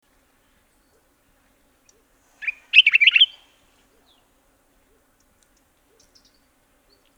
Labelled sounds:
Dark-capped Bulbul (Pycnonotus tricolor)
- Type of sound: song
- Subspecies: spurius
- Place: Harenna Forest, Ethiopia
- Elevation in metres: 2100
- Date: 2015-01-02 07:00
- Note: a single song from a bird perched high in a tall tree in a weedy open area surrounded by tall forest